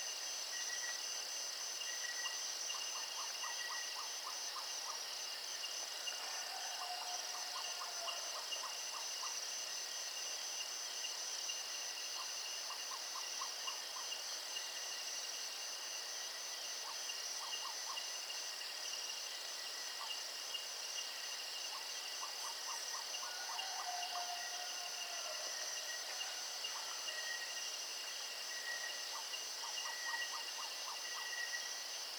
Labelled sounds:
Bates's Nightjar (Caprimulgus batesi)
- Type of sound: song